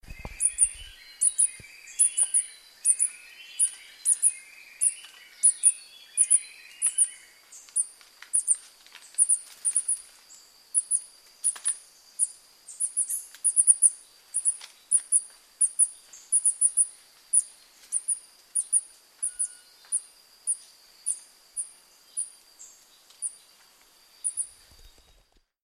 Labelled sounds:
Dusky Bush Tanager (Chlorospingus semifuscus)
- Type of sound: begging call
- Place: Mindo, Pichincha, Ecuador
- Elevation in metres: 1200
- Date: 2015-04-10 10:00